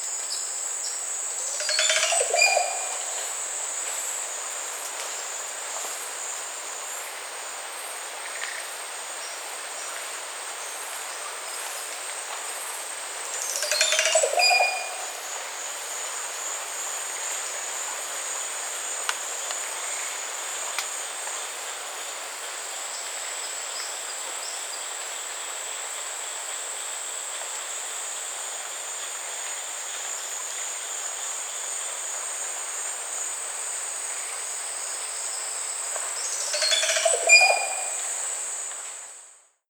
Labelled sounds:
Olive Oropendola (Psarocolius bifasciatus)
- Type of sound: song